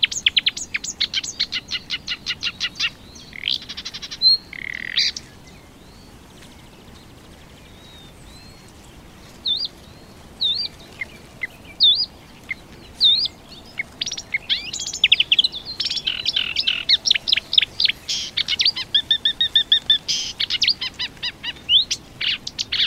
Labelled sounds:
Marsh Warbler (Acrocephalus palustris)
- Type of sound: song